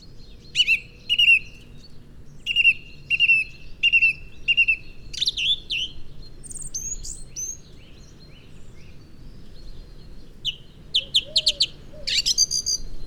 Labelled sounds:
Song Thrush (Turdus philomelos)
- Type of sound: song